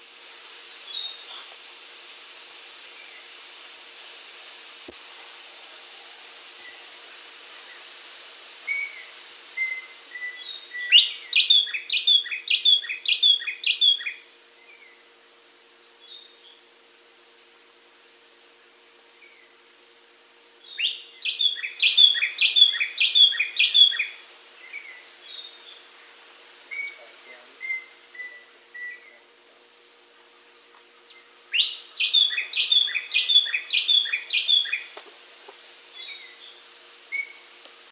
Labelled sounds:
Riverside Wren (Cantorchilus semibadius)
- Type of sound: song